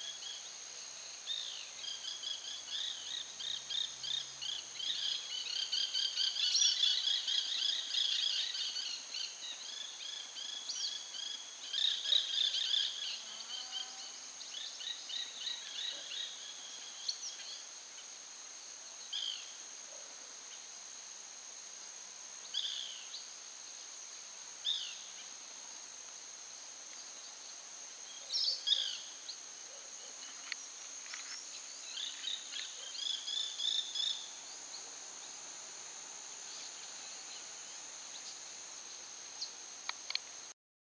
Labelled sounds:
White Woodpecker (Melanerpes candidus)
- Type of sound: song